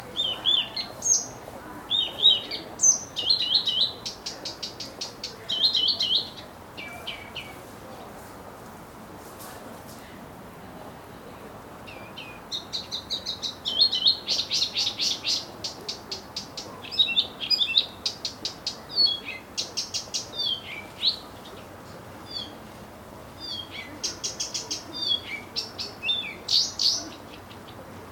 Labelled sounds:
Blyth's Reed Warbler (Acrocephalus dumetorum)
- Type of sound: song
- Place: Stockholm, Stockholm Municipality, Stockholms län, Sweden
- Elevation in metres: 30
- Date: 2021-06-02 18:43
- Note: In dense vegetation but in very urban area in the middle of Stockholm! Singing from low position in bushes and not revealing itself